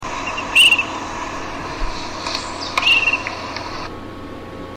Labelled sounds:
Muscovy Duck (Cairina moschata)
- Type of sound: song
- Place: Nascente do Rio dos Bois - Leopoldo de Bulhões, Goiás., Brazil
- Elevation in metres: 900
- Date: 2010-02-08 05:40
- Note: Filhote piando dentro do oco